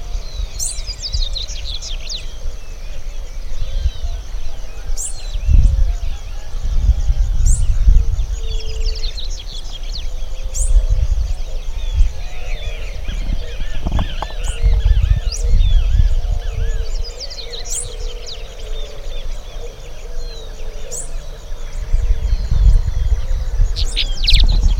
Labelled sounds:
Brown-chested Martin (Progne tapera)